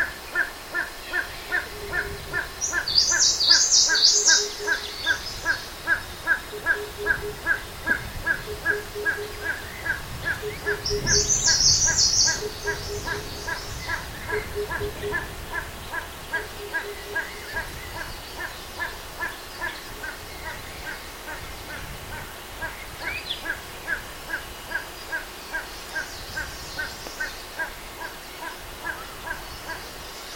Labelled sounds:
Temminck's Tragopan (Tragopan temminckii)
- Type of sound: call